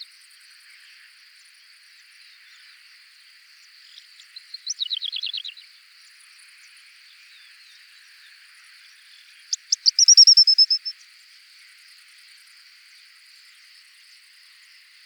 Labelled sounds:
Greater Short-toed Lark (Calandrella brachydactyla)
- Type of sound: song